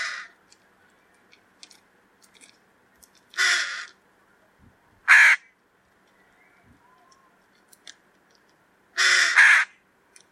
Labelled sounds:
Hooded Crow (Corvus cornix)